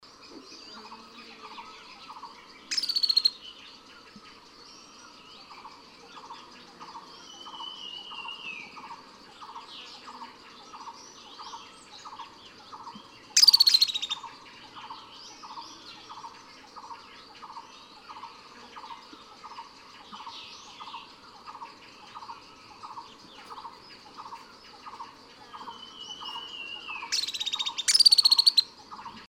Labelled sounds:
Asian Emerald Cuckoo (Chrysococcyx maculatus)
- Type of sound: song
- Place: Hills north of Ruili, Dehong, Yunnan, China
- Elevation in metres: 1200
- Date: 2011-04-11 16:30